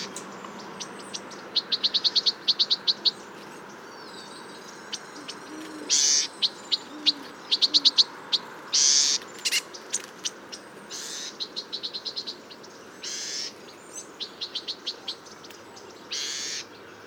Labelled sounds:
Bewick's Wren (Thryomanes bewickii)
- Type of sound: call